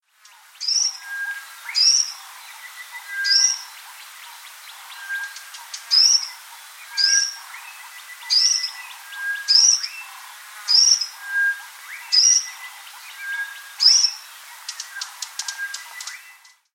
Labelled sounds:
Collared Sunbird (Hedydipna collaris)
- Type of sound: call, flight call
- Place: Port Alfred, Western District, Eastern Cape, South Africa
- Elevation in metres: 0
- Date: 2017-11-28 08:07
- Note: Calling from narrow strip of forest